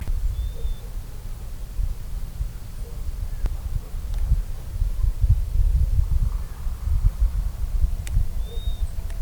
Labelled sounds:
Southern Beardless Tyrannulet (Camptostoma obsoletum)
- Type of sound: call
- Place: Siderópolis, Santa Catarina state, Brazil
- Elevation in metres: 180
- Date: 2014-08-08 14:30